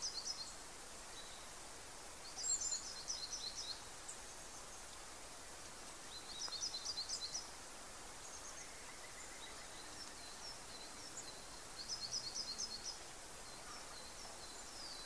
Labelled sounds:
Coal Tit (Periparus ater)